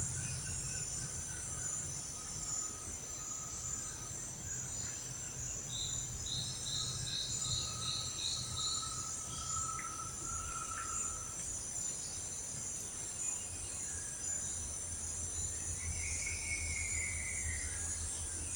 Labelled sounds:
Great Tinamou (Tinamus major)
- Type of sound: song